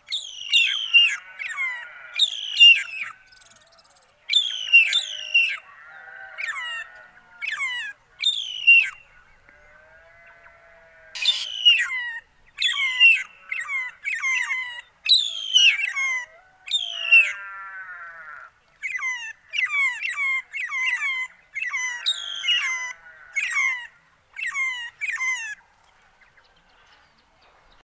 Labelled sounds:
Magpie Shrike (Urolestes melanoleucus)
- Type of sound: call